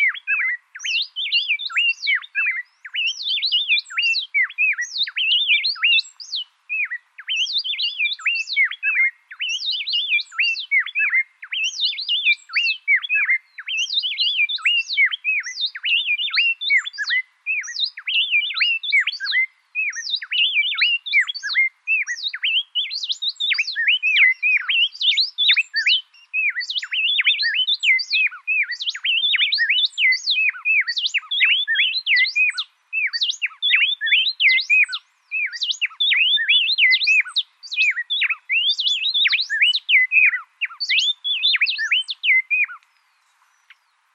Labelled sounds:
Plain-tailed Wren (Pheugopedius euophrys)
- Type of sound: song